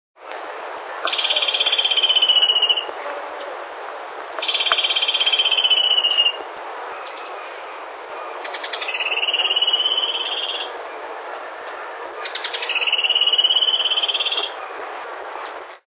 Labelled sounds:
Trilling Gnatwren (Ramphocaenus melanurus)
- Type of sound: song
- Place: Nueva Becal, Campeche, Mexico